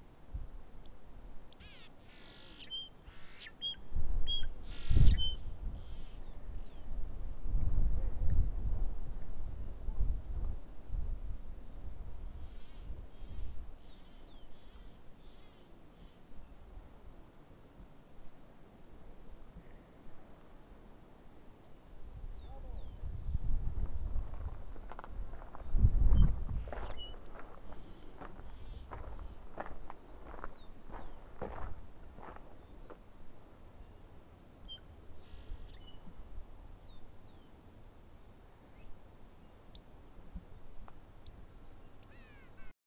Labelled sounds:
Andean Swift (Aeronautes andecolus)
- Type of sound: flight call